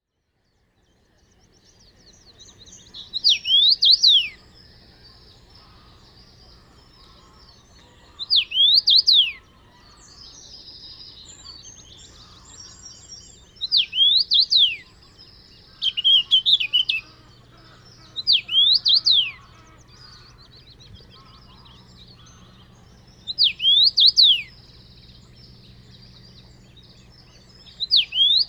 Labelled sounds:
Common Rosefinch (Carpodacus erythrinus)
- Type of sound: song
- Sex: male
- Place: Den Hoorn, Texel, North Holland, Netherlands
- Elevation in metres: 0
- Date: 2023-06-04 6:34
- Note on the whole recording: Second calendar year male